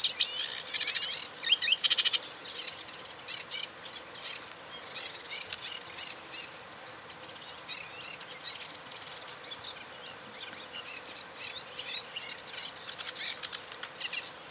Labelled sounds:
Sedge Warbler (Acrocephalus schoenobaenus)
- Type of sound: song